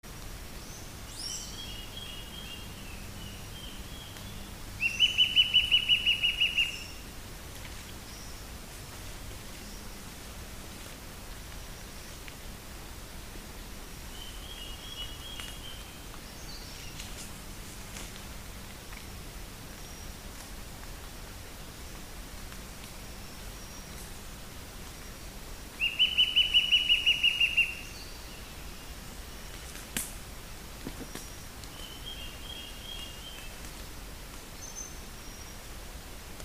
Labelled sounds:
East Amazonian Fire-eye (Pyriglena leuconota)
- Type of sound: song
- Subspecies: pernambucensis
- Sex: male
- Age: adult
- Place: RPPN Gargaú, Santa Rita-PB, Paraíba, Brazil
- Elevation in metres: 30
- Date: 2022-08-16 07:30